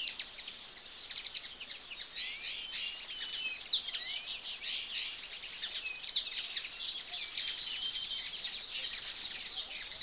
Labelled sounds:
Common Linnet (Linaria cannabina)